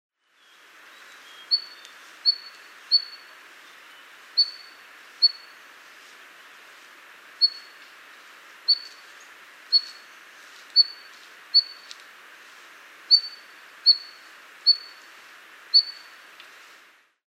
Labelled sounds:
Rufous-gorgeted Flycatcher (Ficedula strophiata)
- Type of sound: call
- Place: Chopta, Kedarnath NP, Uttarakhand, India
- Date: 2019-04-18 07:30